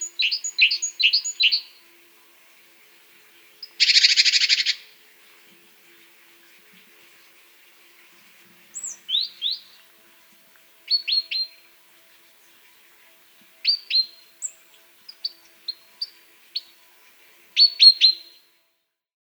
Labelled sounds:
Great Tit (Parus major)